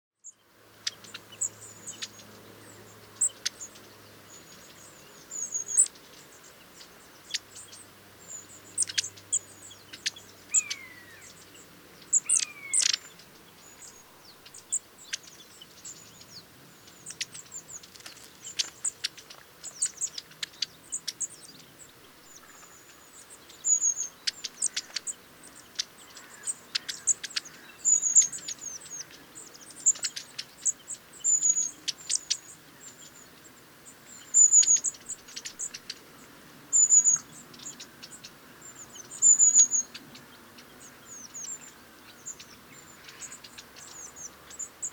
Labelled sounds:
Long-tailed Tit (Aegithalos caudatus)
- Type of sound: call
- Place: Hengstdijk, Hulst, Zeeland, Netherlands
- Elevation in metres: 0
- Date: 2020-10-09 10:15
- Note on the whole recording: Calls of a group of some 30 birds in a hedge at very close range